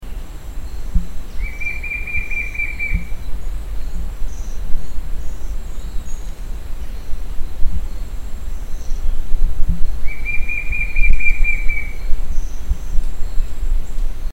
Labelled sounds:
White-shouldered Fire-eye (Pyriglena leucoptera)
- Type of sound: song
- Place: Ipê - Belmonte, Bahia, Brazil
- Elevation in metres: 80
- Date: 2011-10-26 07:00
- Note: FNJV 29772 - Casa da Floresta